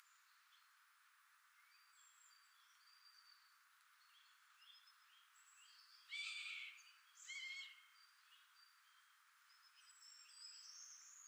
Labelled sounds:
Middle Spotted Woodpecker (Dendrocoptes medius)
- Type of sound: song
- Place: Dahme-Spreewald (near Königs Wusterhausen), Brandenburg, Germany
- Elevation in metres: 40
- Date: 2023-02-04 09:19